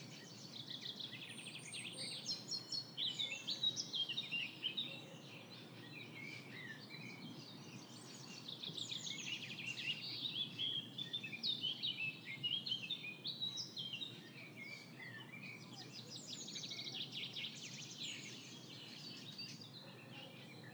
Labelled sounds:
Eurasian Blackcap (Sylvia atricapilla)